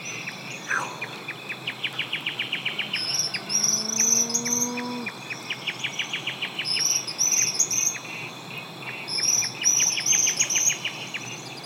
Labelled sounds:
Tropical Kingbird (Tyrannus melancholicus)
- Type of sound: dawn song